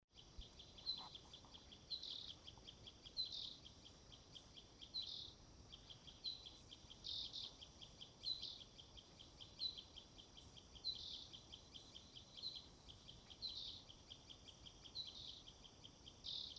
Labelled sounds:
Little Pied Flycatcher (Ficedula westermanni)
- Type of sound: song
- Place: Tashiding, West Sikkim, India
- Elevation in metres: 1400
- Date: 2017-05-29 05:46
- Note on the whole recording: Not 100% sure on the ID as the bird wasn't seen